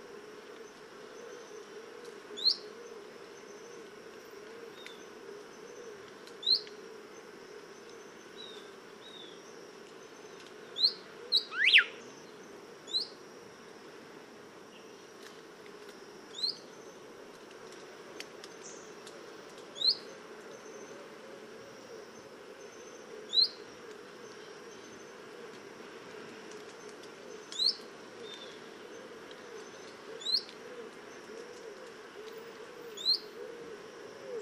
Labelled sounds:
Melanesian Whistler (Pachycephala chlorura)